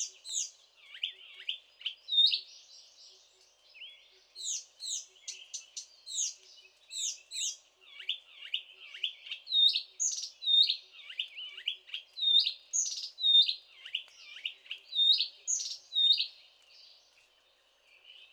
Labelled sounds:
Blyth's Reed Warbler (Acrocephalus dumetorum)
- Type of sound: song